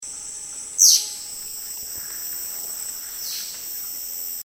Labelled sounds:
Green-and-rufous Kingfisher (Chloroceryle inda)
- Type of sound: flight call
- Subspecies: inda
- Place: Finca Las Delicias - Valparaíso, Caquetá, Colombia
- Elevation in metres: 240
- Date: 2021-04-04 10:00
- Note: En caño de aguas selvaticas calmas